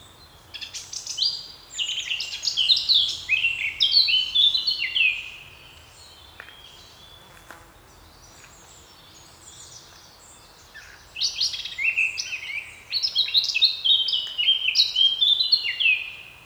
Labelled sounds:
Eurasian Blackcap (Sylvia atricapilla)
- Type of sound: song